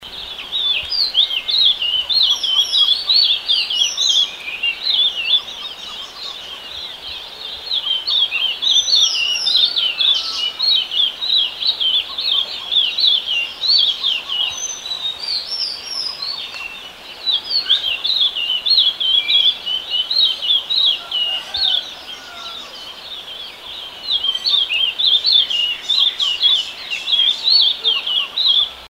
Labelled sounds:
Malagasy White-eye (Zosterops maderaspatanus)
- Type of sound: song
- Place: Ranomafana National Park, Fianarantsoa, Madagascar
- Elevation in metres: 1100
- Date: 2013-11-07 10:30